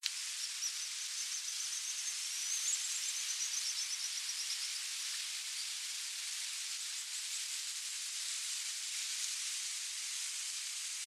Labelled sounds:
Pigeon Guillemot (Cepphus columba)
- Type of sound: call, song
- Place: Neah Bay, Clallam County, Washington, United States
- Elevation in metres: 10
- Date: 2015-05-24 11:39
- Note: Song(?) given by adult bird among the cliffs toward the end of Cape Flattery Trail, Neah Bay, Washington, USA, where they appear to have a large breeding population. The wind and waves were both high during recording, so a High Pass Filter was used in a desperate attempt to cut back on noise, and the bird's sounds were very slightly amplified. The bird appeared to give the song right before taking off from the cliffs and heading out to sea, or in flight low over the ocean on their way back into the cliffs. Weather was cool and windy, with thinning mist preventing clear views of ocean horizon, along with overcast skies